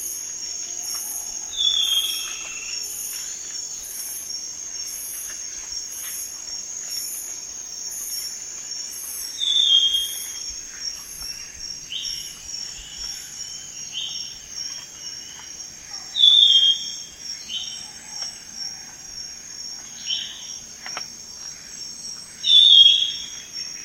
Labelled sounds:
Bornean Black-capped Babbler (Pellorneum capistratoides)
- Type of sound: song
- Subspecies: morrelli
- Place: Rainforest Discovery Center, Forest Trail, Sepilok, Sandakan, Sabah, Malaysia
- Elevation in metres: 20
- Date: 2015-01-09 08:00